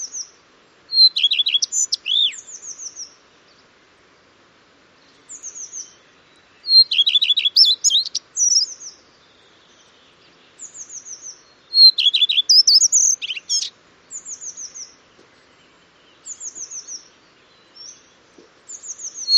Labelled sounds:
Common Redstart (Phoenicurus phoenicurus)
- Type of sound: song